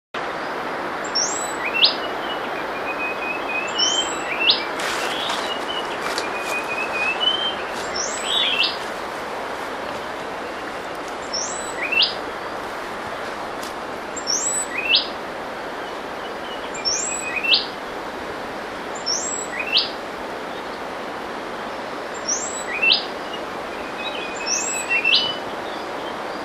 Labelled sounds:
Grey-breasted Wood Wren (Henicorhina leucophrys)
- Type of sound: song
- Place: Baños de Agua Santa, Cantón Baños, Tungurahua, Ecuador
- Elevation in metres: 2401
- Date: 2016-04-25 7:42
- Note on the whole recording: long recording, song most distinct in the beginning. 4/25.7:42am.low